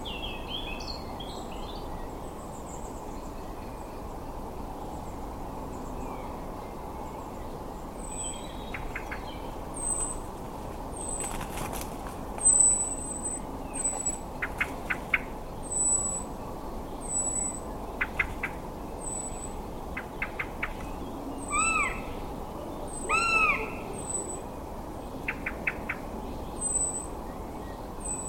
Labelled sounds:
Northern Goshawk (Accipiter gentilis)
- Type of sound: call